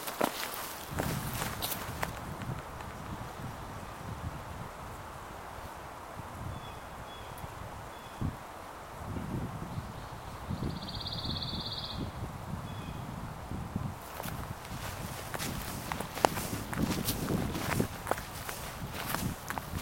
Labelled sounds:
Pine Warbler (Setophaga pinus)
- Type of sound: song